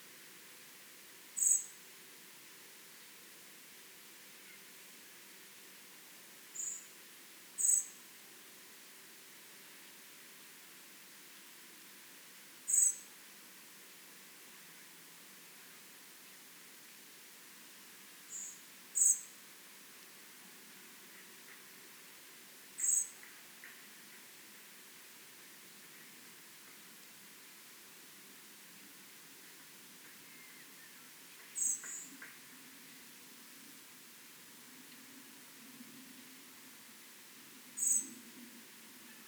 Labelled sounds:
Common Blackbird (Turdus merula)